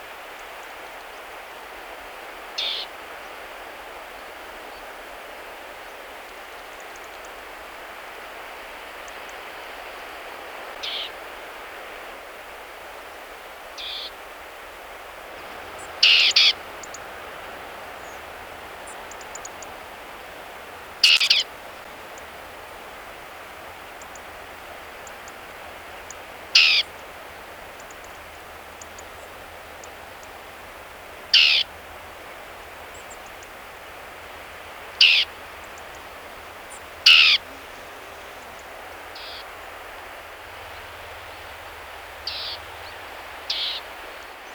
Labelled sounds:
Dartford Warbler (Curruca undata)
- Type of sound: call